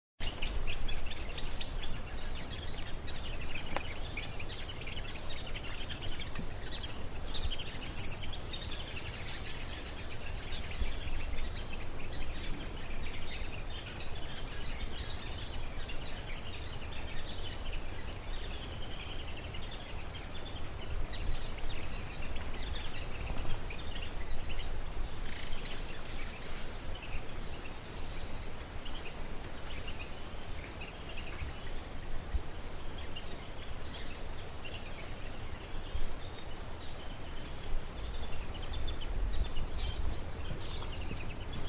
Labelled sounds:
Black-capped Speirops (Zosterops lugubris)
- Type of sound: call
- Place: Bom Successo, Sao Tome
- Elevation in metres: 1200
- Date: 2013-04-20 09:00
- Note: Flock of speirops occupying understory in secondary forest mixed with cultivation